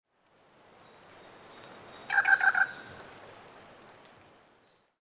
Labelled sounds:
Black Butcherbird (Melloria quoyi)
- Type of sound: call
- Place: Cape Tribulation, Queensland, Australia
- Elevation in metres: 20
- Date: 2015-08-16 06:30